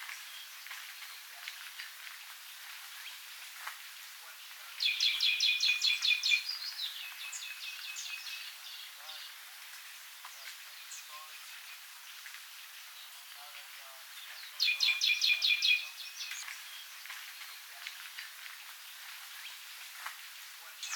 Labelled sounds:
Medium Tree Finch (Camarhynchus pauper)
- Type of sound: call